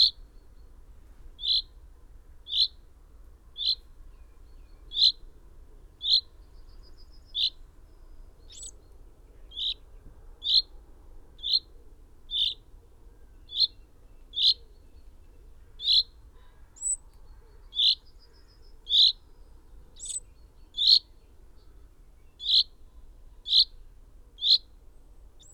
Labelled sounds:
Common Chaffinch (Fringilla coelebs)
- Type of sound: call
- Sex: male
- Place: Ryedale District (near Helperthorpe), North Yorkshire, England, United Kingdom
- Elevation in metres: 80
- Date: 2014-03-13 06:33
- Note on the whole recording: Chaffinch call ... unfiltered ... parabolic ... traffic noise ... some high pitched calls in between the call phrases